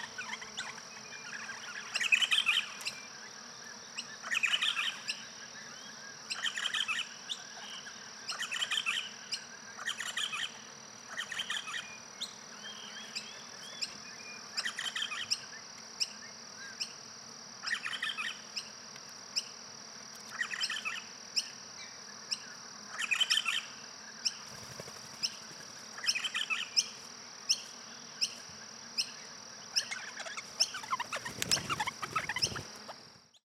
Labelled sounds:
Eastern Rosella (Platycercus eximius)
- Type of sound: call